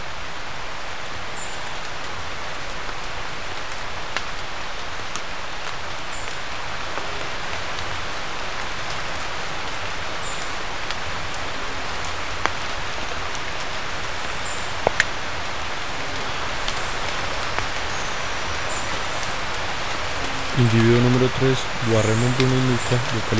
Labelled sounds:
Chestnut-capped Brushfinch (Arremon brunneinucha)
- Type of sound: song
- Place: Parque Regional Barbas-Bremen, Filandia, Quindio. Sector Bremen-La Popa, Colombia
- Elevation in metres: 1800
- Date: 2007-11-04 05:45
- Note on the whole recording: OHM001A 0955. Dos individuos en sotobosque. Bosque montano bajo. A 30m del mic. Vocalización natural